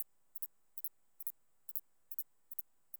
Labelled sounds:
Thyreonotus corsicus
- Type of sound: calling song
- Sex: male
- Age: adult
- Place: Provence, Maussane-les-Alpilles, France
- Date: 2019-06-21 00:00
- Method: studio recording